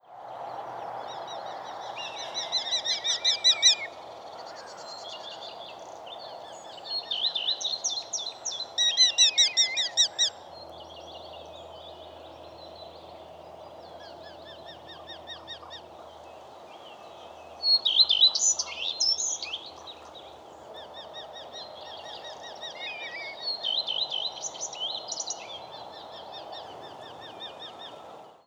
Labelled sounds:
Red Kite (Milvus milvus)
- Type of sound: call
- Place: Ravlunda skjutfält, Skåne, Sweden
- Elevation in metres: 30
- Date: 2019-05-30 07:00